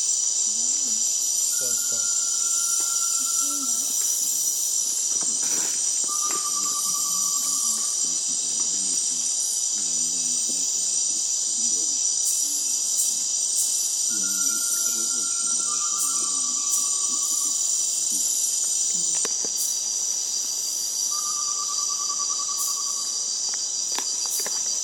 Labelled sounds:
Amazonian Pygmy Owl (Glaucidium hardyi)